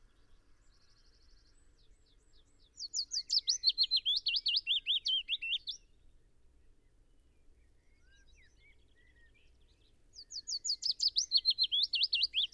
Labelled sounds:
Willow Warbler (Phylloscopus trochilus)
- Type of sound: song